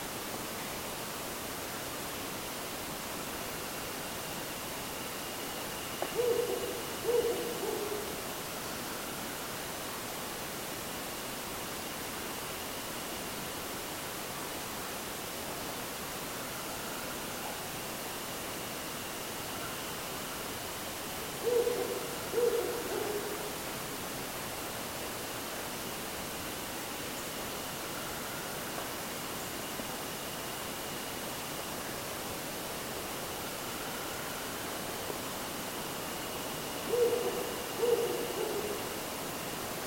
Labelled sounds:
African Wood Owl (Strix woodfordii)
- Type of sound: call